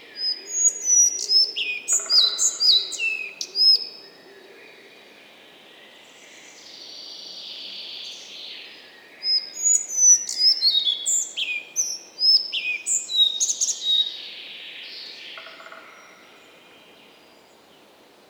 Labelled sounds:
Collared Flycatcher (Ficedula albicollis)
- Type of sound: song